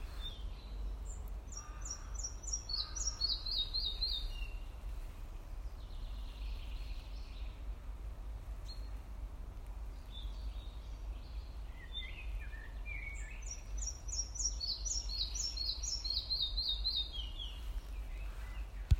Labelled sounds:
Red-breasted Flycatcher (Ficedula parva)
- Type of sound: song
- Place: Stadsskogen (near Uppsala), Uppsala, Uppsala län, Sweden
- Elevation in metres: 60
- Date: 2020-05-29 08:30